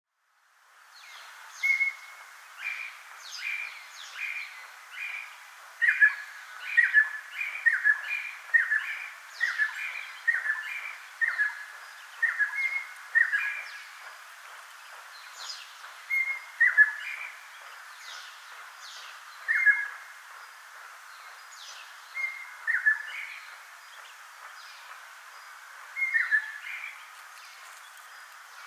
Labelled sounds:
Black-streaked Scimitar Babbler (Erythrogenys gravivox)
- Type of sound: song
- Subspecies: odica
- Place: Heilongtan Park, Lijiang, Yunnan, China
- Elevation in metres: 2400
- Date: 2021-07-12 11:00